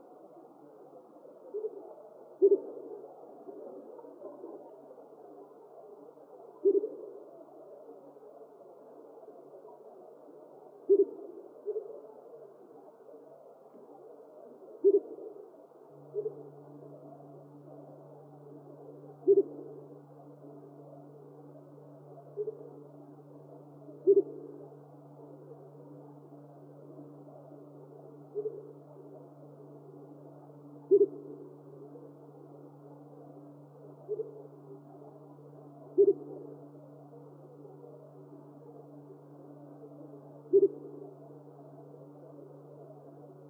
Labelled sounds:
Andean Motmot (Momotus aequatorialis)
- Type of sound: song